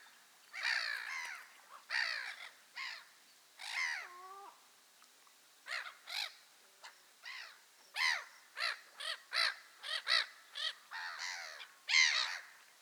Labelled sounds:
Black-headed Gull (Chroicocephalus ridibundus)